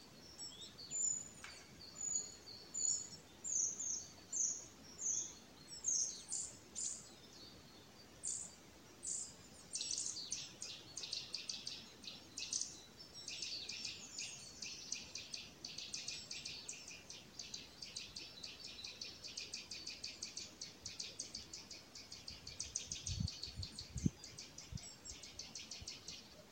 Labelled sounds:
Eurasian Nuthatch (Sitta europaea)
- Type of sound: alarm call, call
- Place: Petrijevci, Općina Petrijevci, Osječko-baranjska županija, Croatia
- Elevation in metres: 90
- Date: 2022-02-18 10:30